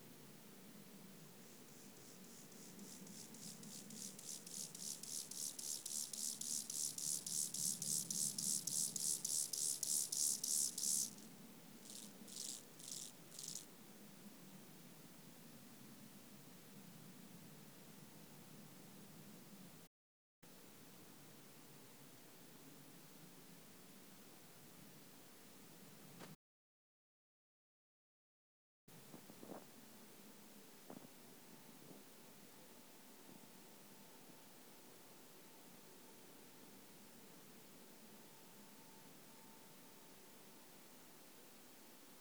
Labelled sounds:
Chorthippus mollis
- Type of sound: calling song